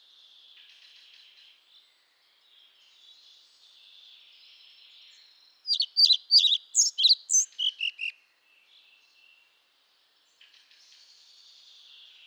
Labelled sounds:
European Pied Flycatcher (Ficedula hypoleuca)
- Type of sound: song